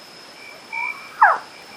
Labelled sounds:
Black-banded Owl (Strix huhula)
- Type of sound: song
- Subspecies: huhula
- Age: juvenile
- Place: Rio Quente, Goiás, Brazil
- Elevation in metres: 700
- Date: 2019-05-24 20:08